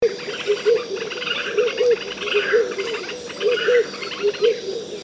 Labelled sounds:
Black Crake (Zapornia flavirostra)
- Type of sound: song
- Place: Zvimba, Mashonaland West Province, Zimbabwe
- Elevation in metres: 1200
- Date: 2018-06-02 10:00